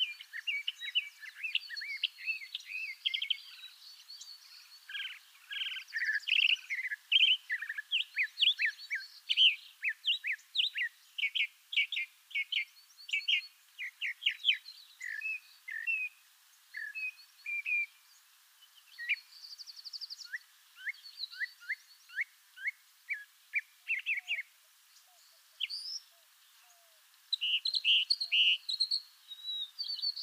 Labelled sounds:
Northern Mockingbird (Mimus polyglottos)
- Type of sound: song